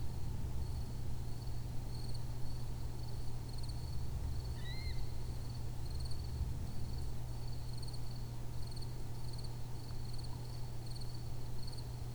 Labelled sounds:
Little Grebe (Tachybaptus ruficollis)
- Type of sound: call, insects
- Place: Presly, Cher, Centre-Val de Loire, France
- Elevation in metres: 200
- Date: 2021-06-20 03:30
- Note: Hello... an idea ? Strix aluco ?